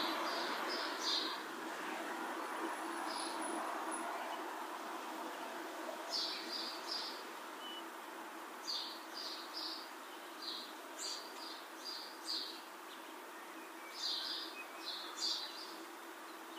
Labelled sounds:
Common Blackbird (Turdus merula)
- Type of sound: call